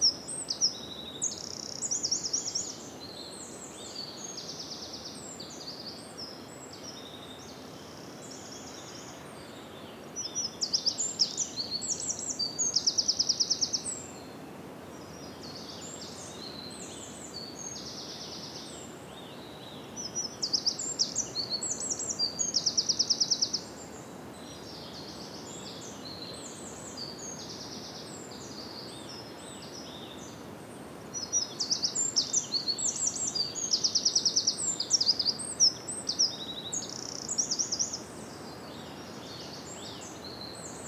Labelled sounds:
Eurasian Wren (Troglodytes troglodytes)
- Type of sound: song